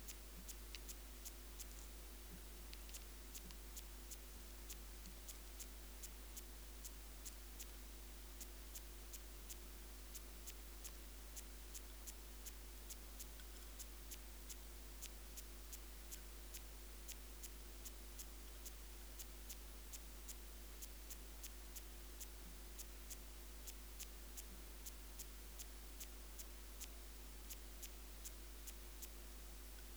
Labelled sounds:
Raymond's Bush-cricket (Yersinella raymondii)
- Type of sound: calling song